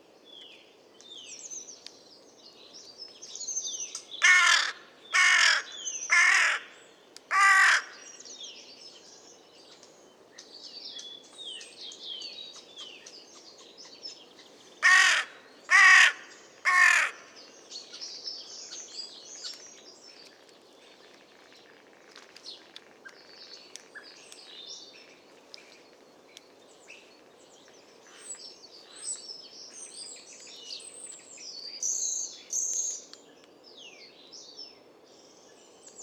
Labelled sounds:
Carrion Crow (Corvus corone)